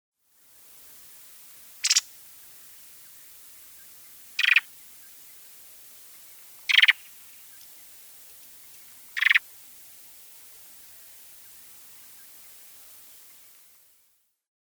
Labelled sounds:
Bendire's Thrasher (Toxostoma bendirei)
- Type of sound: call
- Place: S Sagittarius St, Eloy, Pinal County, Arizona, United States
- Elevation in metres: 500
- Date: 2022-02-08 06:36